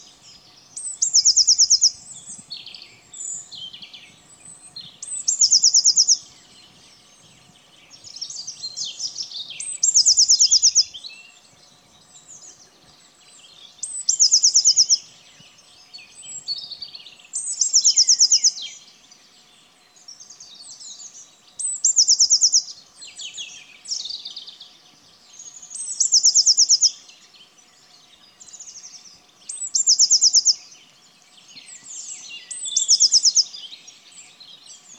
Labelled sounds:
Eurasian Blue Tit (Cyanistes caeruleus)
- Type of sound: song
- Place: Üvezdere Köyü, Çan, Çanakkale, Turkey
- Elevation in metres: 360
- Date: 2019-05-19 18:04